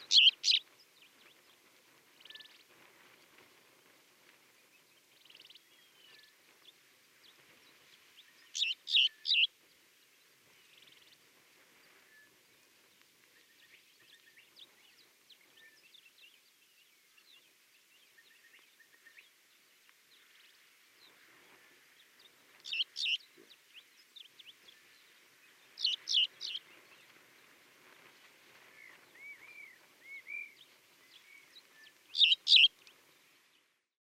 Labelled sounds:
Sickle-winged Chat (Emarginata sinuata)
- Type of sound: song